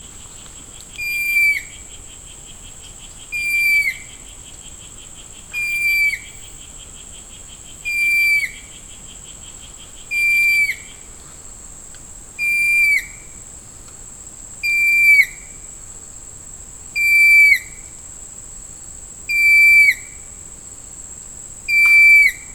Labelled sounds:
Rufous-crowned Antpitta (Pittasoma rufopileatum)
- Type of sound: song
- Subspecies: rufopileatum
- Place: Playa de Oro, Esmeraldas, Ecuador
- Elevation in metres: 200
- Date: 2011-08-02 12:00